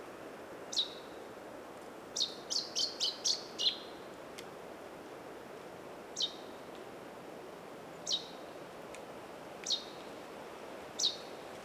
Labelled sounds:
Common Chaffinch (Fringilla coelebs)